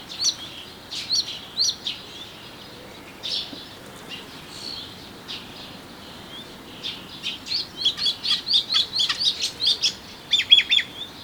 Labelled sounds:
Icterine Warbler (Hippolais icterina)
- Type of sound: song
- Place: Gedser, Danmarksgade, Denmark
- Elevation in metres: 8
- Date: 2017-05-26 07:17